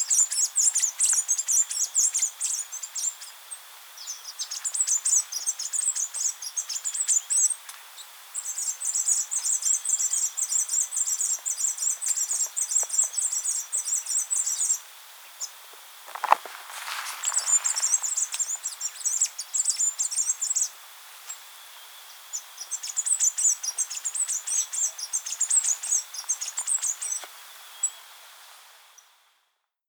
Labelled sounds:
Blue-capped Tanager (Sporathraupis cyanocephala)
- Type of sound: song